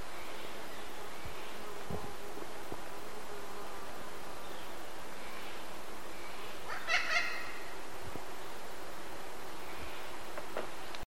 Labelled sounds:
Thick-billed Parrot (Rhynchopsitta pachyrhyncha)
- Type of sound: call